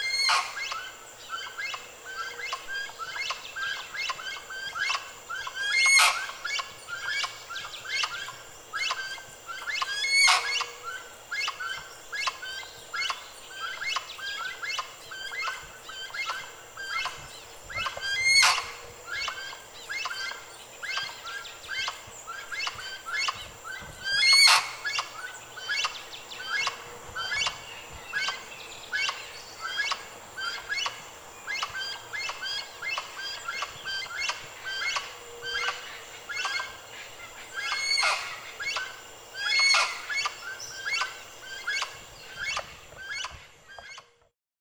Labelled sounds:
Grey-headed Chachalaca (Ortalis cinereiceps)